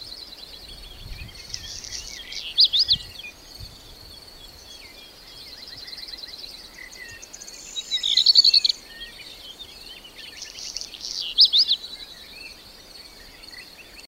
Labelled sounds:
Black Redstart (Phoenicurus ochruros)
- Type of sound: song